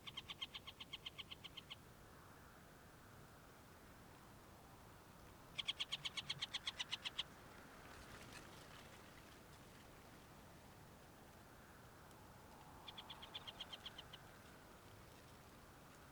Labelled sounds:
Montagu's Harrier (Circus pygargus)